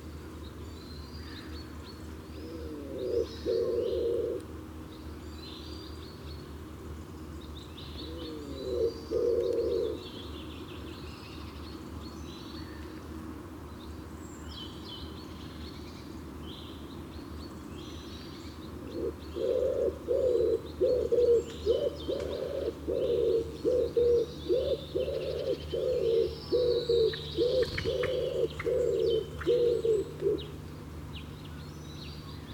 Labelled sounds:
Common Wood Pigeon (Columba palumbus)
- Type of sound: song